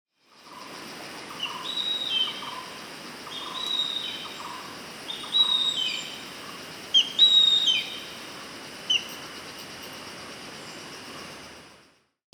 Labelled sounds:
Blyth's Hawk-Eagle (Nisaetus alboniger)
- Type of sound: song
- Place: Fraser's Hill, Pahang, Malaysia
- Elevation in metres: 1200
- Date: 2019-09-15 09:00